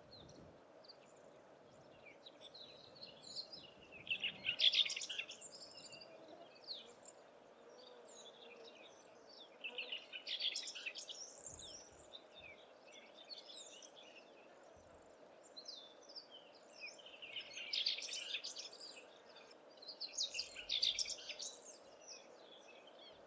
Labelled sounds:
Lark-like Bunting (Emberiza impetuani)
- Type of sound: song